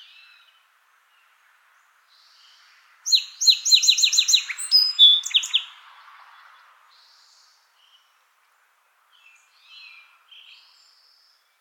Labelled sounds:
Song Sparrow (Melospiza melodia)
- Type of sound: song